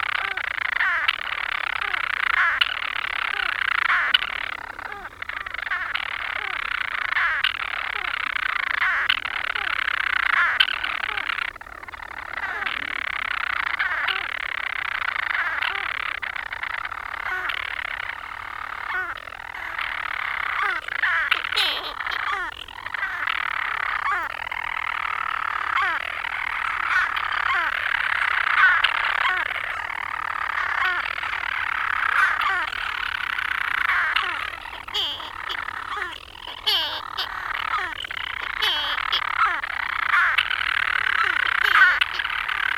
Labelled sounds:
European Storm Petrel (Hydrobates pelagicus)